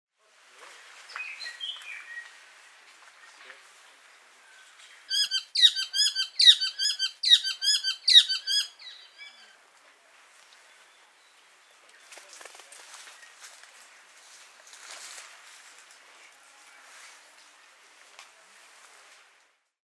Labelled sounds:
South Island Saddleback (Philesturnus carunculatus)
- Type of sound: song
- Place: Ulva Island, New Zealand
- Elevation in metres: 50
- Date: 2016-11-11 16:30